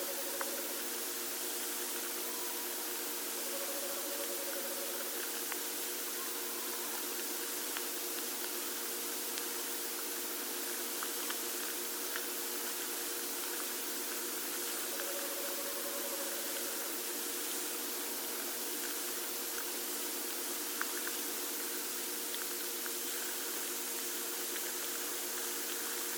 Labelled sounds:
Eastern Screech Owl (Megascops asio)
- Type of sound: song